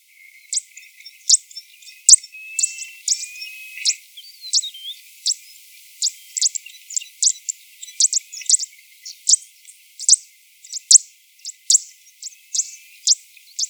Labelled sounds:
Zitting Cisticola (Cisticola juncidis)
- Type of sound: flight call
- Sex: male
- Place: Klerksdorp, Southern DC, North West, South Africa
- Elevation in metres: 1400
- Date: 2019-02-24 07:30
- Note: Display call by male